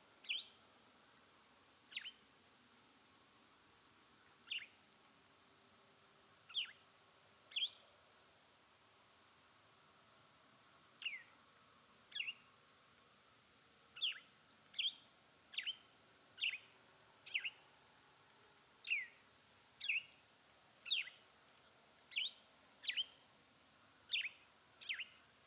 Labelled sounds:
Grey Vireo (Vireo vicinior)